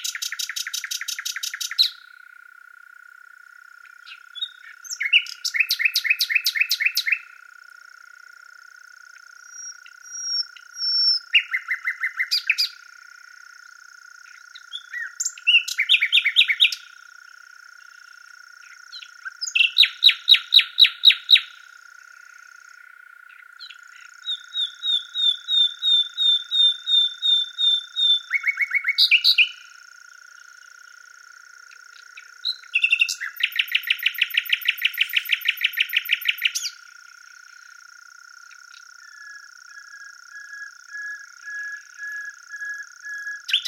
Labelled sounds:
Common Nightingale (Luscinia megarhynchos)
- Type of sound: song